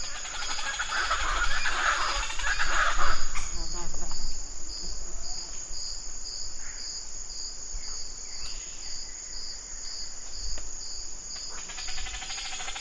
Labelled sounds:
Peruvian Recurvebill (Syndactyla ucayalae)
- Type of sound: song